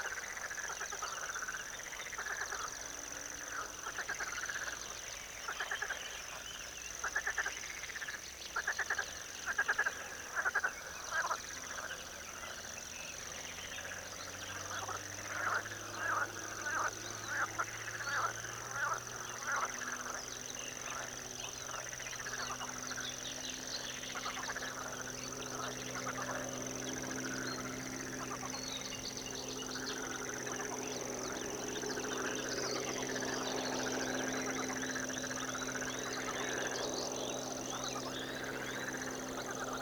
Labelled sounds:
Common Grasshopper Warbler (Locustella naevia)
- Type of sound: song